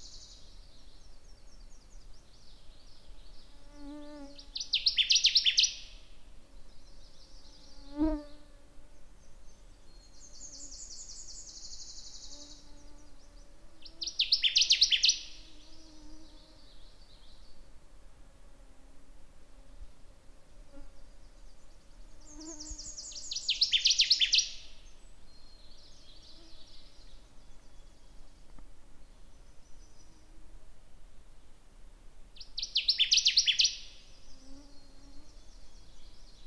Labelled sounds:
Connecticut Warbler (Oporornis agilis)
- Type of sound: song